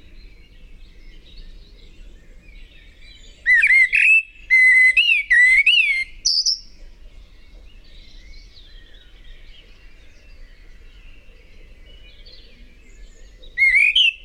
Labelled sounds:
Common Blackbird (Turdus merula)
- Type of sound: song